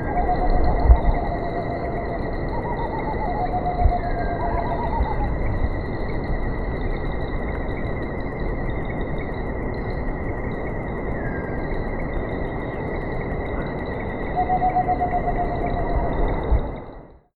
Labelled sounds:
White-throated Screech Owl (Megascops albogularis)